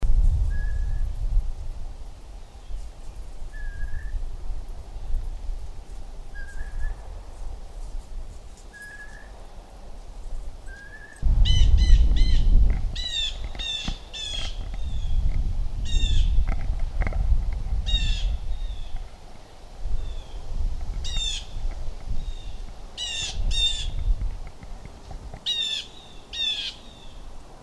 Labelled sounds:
Blue Jay (Cyanocitta cristata)
- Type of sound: call
- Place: Bald Mountain Park, South RA, Oakland County, MI, United States
- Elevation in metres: 280
- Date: 2015-11-14 10:00
- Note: 2 different type of calls